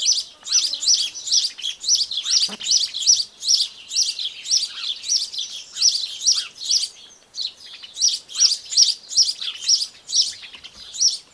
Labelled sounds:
House Sparrow (Passer domesticus)